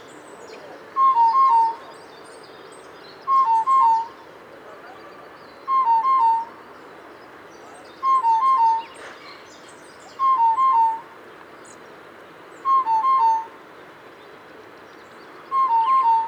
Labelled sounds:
Ethiopian Boubou (Laniarius aethiopicus)